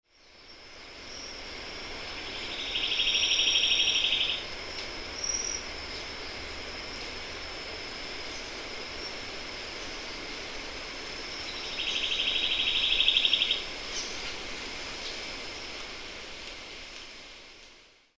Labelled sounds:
Polynesian Triller (Lalage maculosa)
- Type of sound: song
- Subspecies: pumila
- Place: FEA Tower Trail, Colo y Suva, Viti Levu, Fiji
- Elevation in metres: 280
- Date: 2012-06-23 10:32